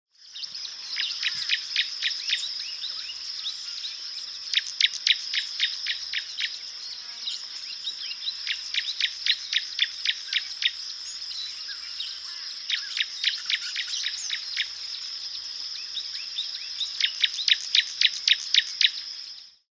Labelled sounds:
Grey-backed Camaroptera (Camaroptera brevicaudata)
- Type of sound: song
- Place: Kilimanjaro Golf and Wildlife Estate, Usa River, Arusha, Tanzania
- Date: 2019-10-28 06:00